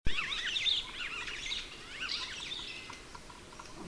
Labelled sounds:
Large Cuckooshrike (Coracina macei)
- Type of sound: call
- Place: shoolpaneshwar wildlife sanctuary, India
- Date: 2012-03-17